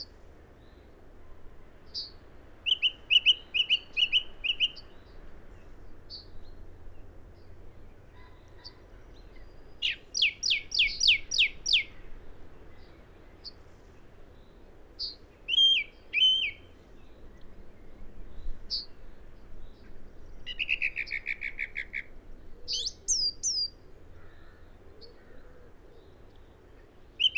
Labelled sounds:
Song Thrush (Turdus philomelos)
- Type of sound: song
- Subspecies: clarkei
- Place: Ryedale District, (near West Lutton), North Yorkshire, England, United Kingdom
- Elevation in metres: 100
- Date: 2020-04-02 07:00